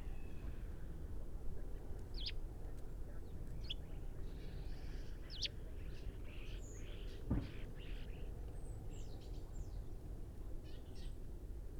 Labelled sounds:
Eurasian Tree Sparrow (Passer montanus)
- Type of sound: call